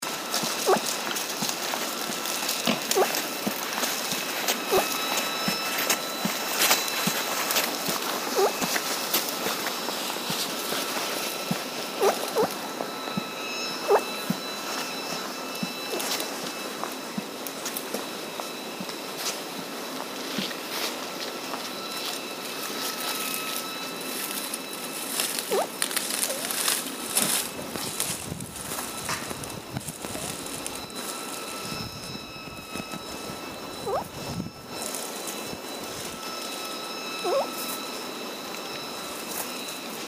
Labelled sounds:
Mikado Pheasant (Syrmaticus mikado)
- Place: Anmashan, Taichung County, Taiwan
- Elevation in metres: 2300
- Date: 2010-11-03